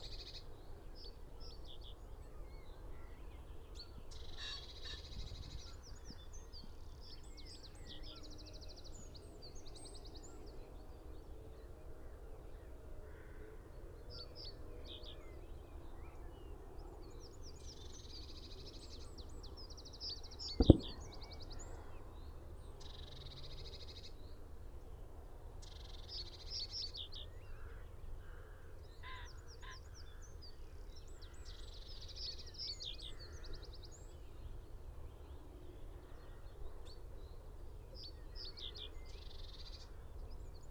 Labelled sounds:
Common Reed Bunting (Emberiza schoeniclus)
- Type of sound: song